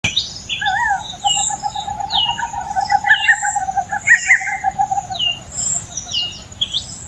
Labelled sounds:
Forest Owlet (Athene blewitti)
- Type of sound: call, duet, subsong
- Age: adult
- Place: Dadra and Nagar Haveli Wildlife Sanctuary, India
- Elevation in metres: 60
- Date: 2022-10-30 08:30